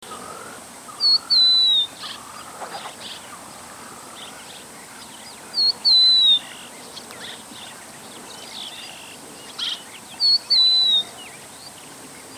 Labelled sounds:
Rufous-naped Lark (Mirafra africana)
- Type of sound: song
- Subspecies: transvaalensis
- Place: Benfontijn Gamereserve, Lejweleputswa, Free State, South Africa
- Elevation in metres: 1200
- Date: 2013-01-04